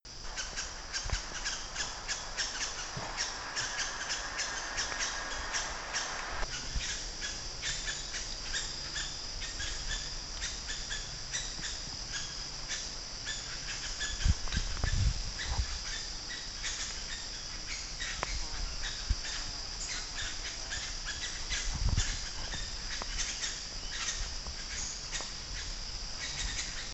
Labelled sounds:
Dark-eared Myza (Myza celebensis)
- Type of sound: call
- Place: Lore Lindu National Park, Sulawesi, Indonesia
- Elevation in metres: 1900
- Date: 2010-08-20 09:30